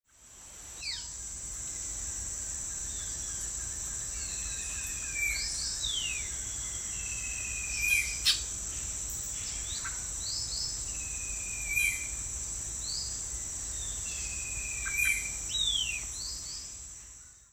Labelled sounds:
Spot-winged Antshrike (Pygiptila stellaris)
- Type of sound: call, song
- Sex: male
- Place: Centro de Investigación y Conservación de Río Los Amigos (CICRA), Peru
- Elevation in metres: 260
- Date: 2018-08-07 14:00